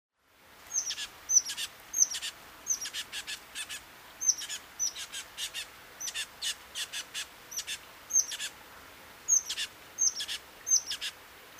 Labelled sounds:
Oak Titmouse (Baeolophus inornatus)
- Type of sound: call
- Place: Hollenbeck Canyon Trail, Jamul, San Diego County, California, United States
- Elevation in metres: 260
- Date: 2017-02-02 14:30